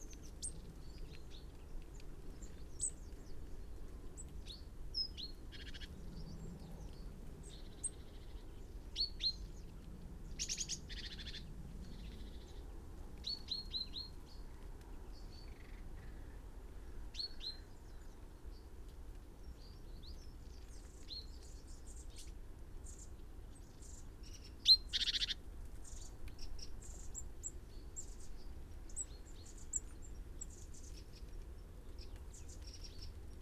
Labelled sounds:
Great Tit (Parus major)
- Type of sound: call